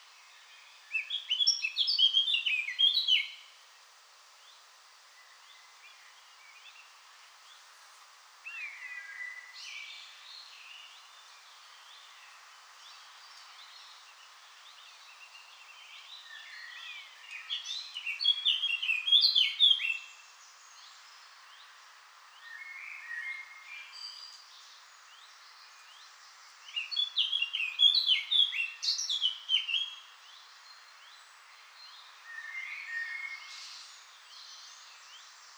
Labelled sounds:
Eurasian Blackcap (Sylvia atricapilla)
- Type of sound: song
- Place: Galez, Hautes-Pyrénées, Occitanie, Barran, France
- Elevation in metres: 460
- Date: 2022-05-27 12:23